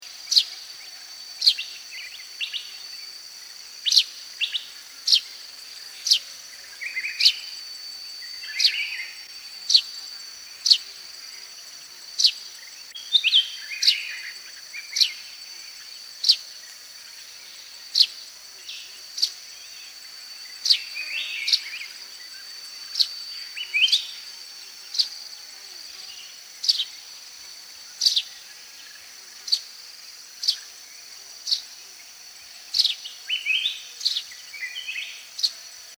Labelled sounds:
Plain-backed Sparrow (Passer flaveolus)
- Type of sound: call
- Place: Khao Yai National Park, Nakhon Ratchasima, Thailand
- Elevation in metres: 780
- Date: 2002-04-20